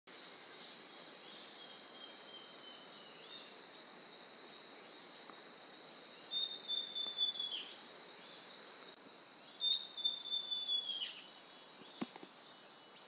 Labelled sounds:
Southern Chestnut-tailed Antbird (Sciaphylax hemimelaena)
- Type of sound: song
- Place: Tumupasa, Iturralde, Departamento Autónomo de La Paz, Bolivia
- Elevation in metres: 550
- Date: 2015-12-08 11:00